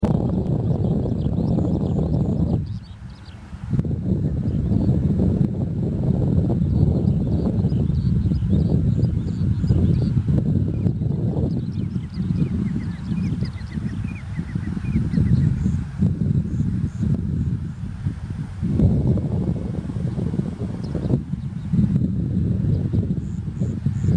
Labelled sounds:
Grey Francolin (Ortygornis pondicerianus)
- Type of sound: call, song
- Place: Kovalam, Kanchipuram, Tamil Nadu, India
- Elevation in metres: 0
- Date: 2016-02-18 07:30
- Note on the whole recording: several birds singing/calling from bushes in the backwater area behind the Fisherman's Cove Hotel. Identified plain prinia, in the background, not sure about the others. One seems to be mimicking other bird sounds identified by a friend in Chennai